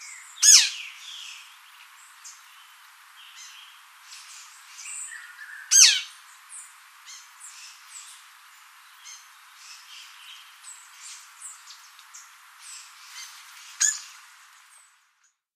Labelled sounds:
Black-throated Grosbeak (Saltator fuliginosus)
- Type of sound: call
- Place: Hotel Donati, Itatiaia NP, Rio de Janeiro state, Brazil
- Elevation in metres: 1500
- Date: 2016-08-29 08:00